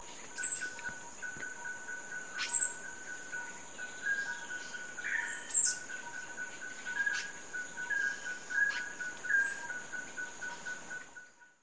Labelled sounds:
Crested Malimbe (Malimbus malimbicus)
- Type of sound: song
- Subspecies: nigrifrons
- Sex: male
- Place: Forêt classée du Mont Tonkoui, Man, Montagnes District, Ivory Coast
- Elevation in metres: 1100
- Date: 2020-01-10 10:00
- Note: A family group in lower strata of secondary forest